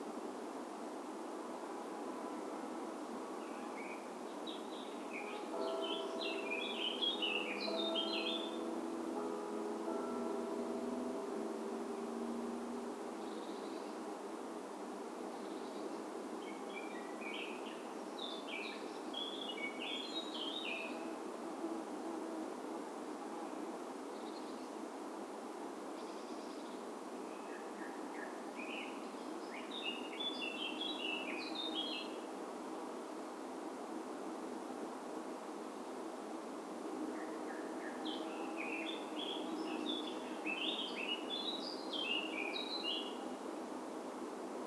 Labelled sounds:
Eurasian Blackcap (Sylvia atricapilla)
- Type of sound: song